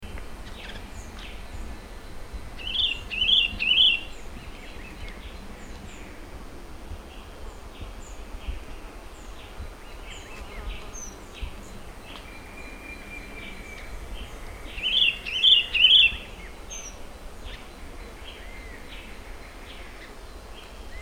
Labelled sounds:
Grey-eyed Greenlet (Hylophilus amaurocephalus)
- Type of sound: song
- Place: Ouro Preto, Minas Gerais, Brazil
- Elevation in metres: 1300
- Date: 2013-12-19 09:30